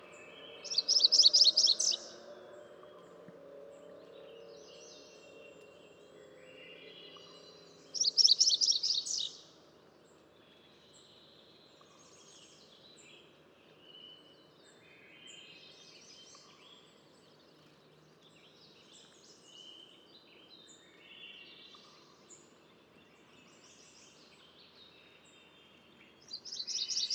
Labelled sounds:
MacGillivray's Warbler (Geothlypis tolmiei)
- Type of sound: song
- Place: Domano Park, Canada
- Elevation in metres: 600
- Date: 2022-07-07 08:00